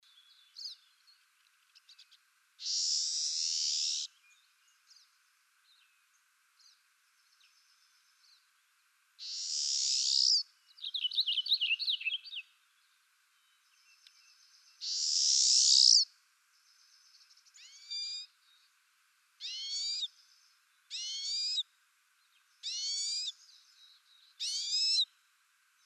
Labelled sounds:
Pine Siskin (Spinus pinus)
- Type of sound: call, flight call, imitation, song, mimicry/imitation
- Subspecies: pinus
- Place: Wheeler Peak CG, Great Basin NP, Nevada, United States
- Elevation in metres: 3000
- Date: 2018-06-08 05:44